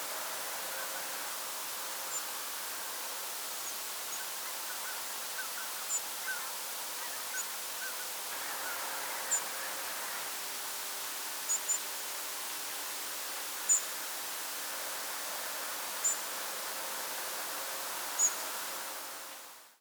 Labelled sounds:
European Robin (Erithacus rubecula)
- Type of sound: nocturnal flight call